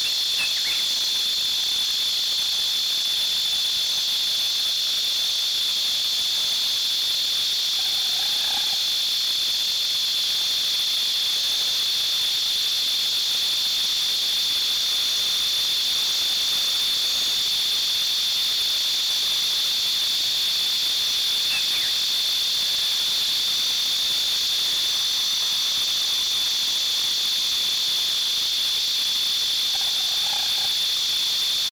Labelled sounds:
African Broadbill (Smithornis capensis)
- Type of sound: song